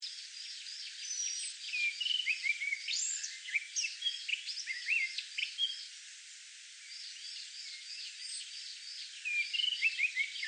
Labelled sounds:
Abyssinian Thrush (Turdus abyssinicus)
- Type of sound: song
- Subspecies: nyikae
- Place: Luwalo-area, Ndundulu forest, Udzungwa Mts., Tanzania
- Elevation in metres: 1880
- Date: 2007-02-23 06:43
- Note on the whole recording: Song complex and typical, some imitation - here of Orange Ground Thrush! Careful! The file name states this is a olive thrush - well since the taxonomy have moved the subspecies to another species – the T. abyssinicus